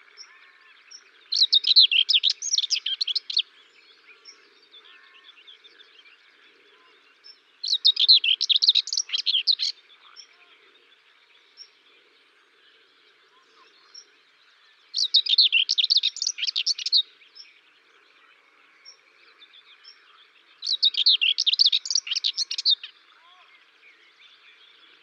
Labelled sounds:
Common Whitethroat (Curruca communis)
- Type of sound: song